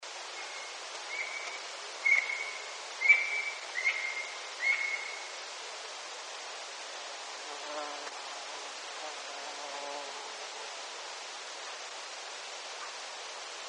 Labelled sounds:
Canada Jay (Perisoreus canadensis)
- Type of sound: call
- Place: Birch Creek, Alaska, United States
- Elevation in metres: 420
- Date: 2013-08-08 12:41